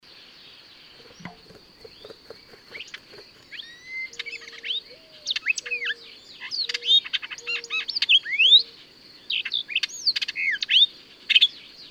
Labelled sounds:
Hooded Oriole (Icterus cucullatus)
- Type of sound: dawn song
- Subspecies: nelsoni
- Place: Portal, Arizona, United States
- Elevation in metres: 1400
- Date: 2014-07-19 04:52
- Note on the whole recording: No 1 is adult male and primary bird, but No 2, more distant, often only 3 trees away, moving around more, was also recorded when No 1 wasn't active; No 1 1/2 to 2/3 height in cypress and sycamore, moving around with more audible wingbeat flight than No 2; No 2 probably an adult male based on the fact that there are two adult males around here; No 2 clearly audibly in background; much vocal appropriation, e.g., Brown-crested Flycatcher, Summer Tanager; divided recording, this the 2nd part